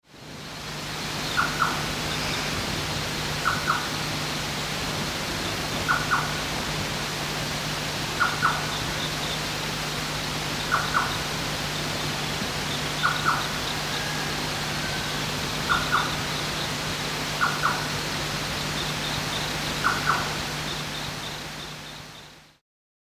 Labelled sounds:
Philippine Nightjar (Caprimulgus manillensis)
- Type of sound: call
- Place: Mount Kitanglad, Mindanao, Philippines